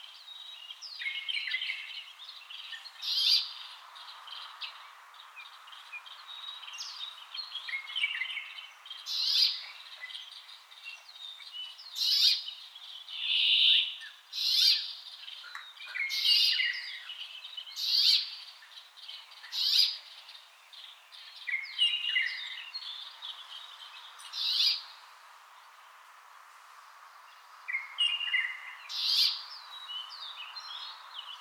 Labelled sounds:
Brambling (Fringilla montifringilla)
- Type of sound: call